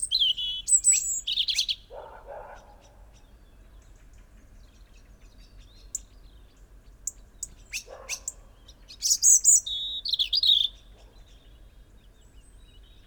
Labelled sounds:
European Robin (Erithacus rubecula)
- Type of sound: song